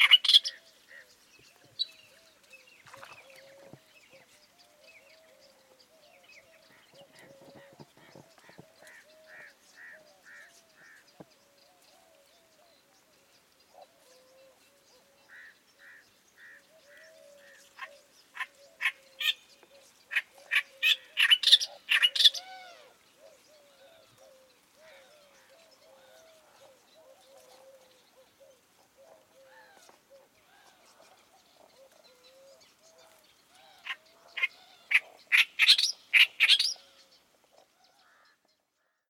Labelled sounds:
Clamorous Reed Warbler (Acrocephalus stentoreus)
- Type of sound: song